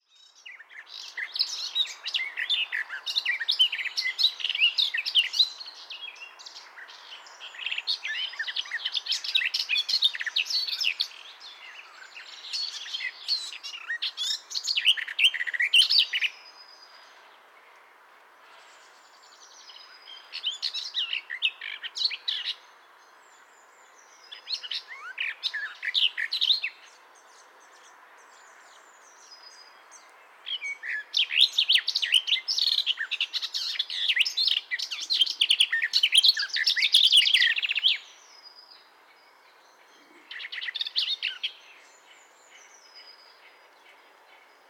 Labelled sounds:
Eurasian Blackcap (Sylvia atricapilla)
- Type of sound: song
- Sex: male
- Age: adult
- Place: Vallentunabadet (near Vallentuna), Vallentuna Municipality, Stockholm County, Sweden
- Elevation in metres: 10
- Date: 2022-05-22 07:00
- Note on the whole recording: Two males in song